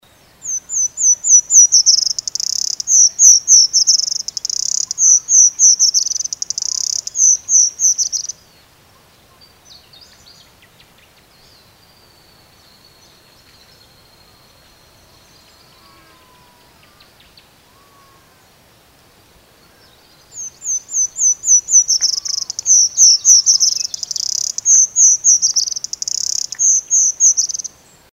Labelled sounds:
Common Jery (Neomixis tenella)
- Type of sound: song
- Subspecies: decaryi
- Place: Parc Mosa, Ifaty, Toliara, Madagascar
- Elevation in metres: 20
- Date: 2013-12-27 16:00